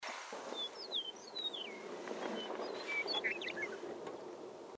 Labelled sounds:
Eastern Meadowlark (Sturnella magna)
- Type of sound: song
- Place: Robinsonville, Tunica County, Mississippi, United States
- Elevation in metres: 60
- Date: 2016-02-13 08:30